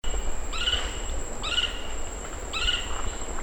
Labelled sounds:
Black-cheeked Woodpecker (Melanerpes pucherani)
- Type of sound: song
- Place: Pichincha, Ecuador
- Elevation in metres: 170
- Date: 2014-07-02 10:30